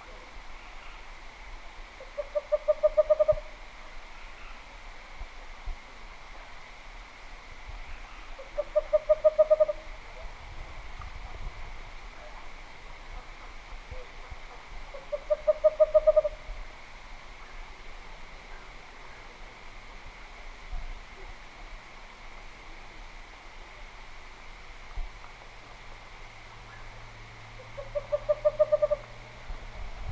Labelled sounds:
Western Screech Owl (Megascops kennicottii)